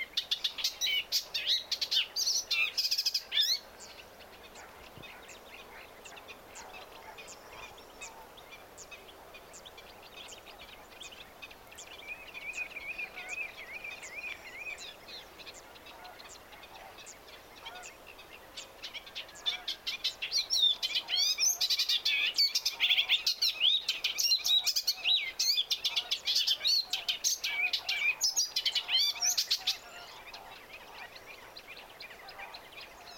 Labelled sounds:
Eurasian Reed Warbler (Acrocephalus scirpaceus)
- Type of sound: song